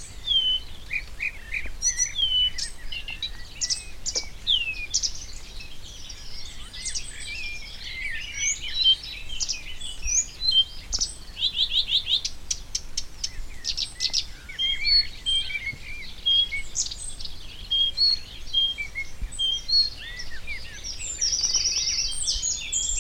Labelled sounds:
Blyth's Reed Warbler (Acrocephalus dumetorum)
- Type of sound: song